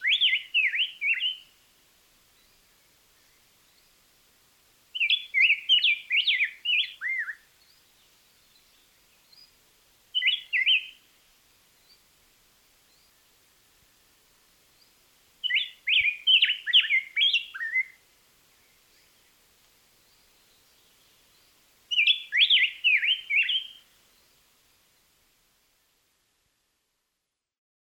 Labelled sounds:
Black-backed Grosbeak (Pheucticus aureoventris)
- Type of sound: Song